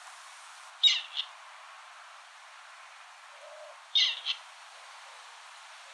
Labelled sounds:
Grey Partridge (Perdix perdix)
- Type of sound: call
- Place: Drayton Bassett, Staffordshire, England, United Kingdom
- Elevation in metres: 70
- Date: 2022-08-19 15:00
- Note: High pass (>10,000KHz) & low pass (<900KHz) filters & noise reduction applied